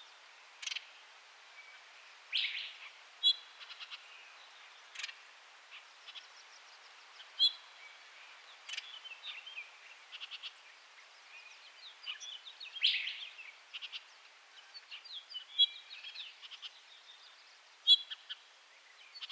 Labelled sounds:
Hooded Oriole (Icterus cucullatus)
- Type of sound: call